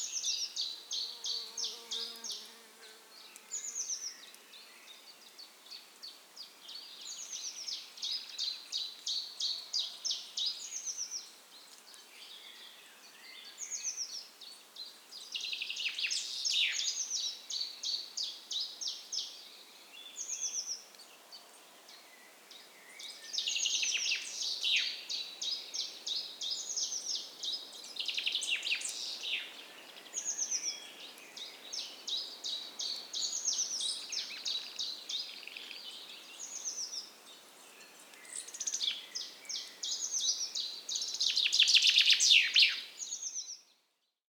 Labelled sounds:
Common Chaffinch (Fringilla coelebs)
- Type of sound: song